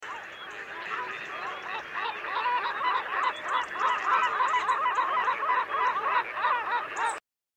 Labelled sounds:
Yellow-legged Gull (Larus michahellis)
- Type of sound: call, flight call
- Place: Birieux, Ain, Auvergne-Rhône-Alpes, France
- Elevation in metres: 280
- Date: 2019-11-23 07:00
- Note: Le manque de clarté et l'abondance d'oiseaux ne m'ont pas permis des les observer directement